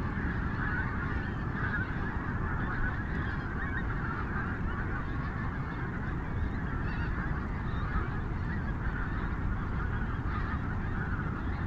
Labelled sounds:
Pink-footed Goose (Anser brachyrhynchus)